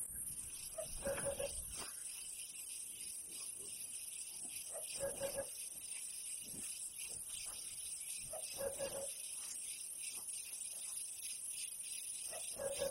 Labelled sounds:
Sunda Cuckoo (Cuculus lepidus)
- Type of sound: song
- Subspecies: lepidus
- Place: Fraser's Hill, Pahang, Malaysia
- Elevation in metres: 1200
- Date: 2015-03-18 09:30